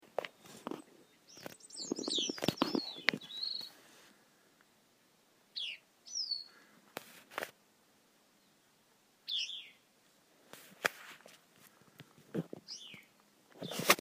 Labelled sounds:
Bicknell's Thrush (Catharus bicknelli)
- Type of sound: call, song
- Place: Mt. Mansfield, Stowe, Chittenden County, Vermont, United States
- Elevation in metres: 1300
- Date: 2014-06-21 10:00